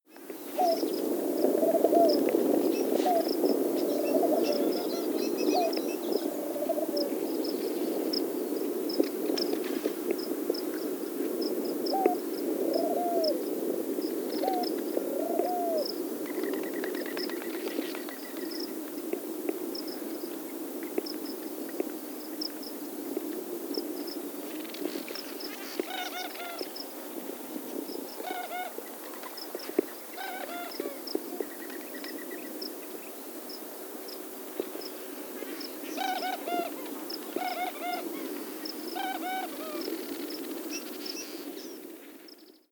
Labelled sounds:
African Collared Dove (Streptopelia roseogrisea)
- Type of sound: call, song
- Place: Arta Region; 5.5 km SW Balbala, Ambouli River, Djibouti
- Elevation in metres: 70
- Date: 2014-05-09
- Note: song, calls, and wing noise; riverbed with sparse scrub vegetation Field Number: DJ2014 JRS 09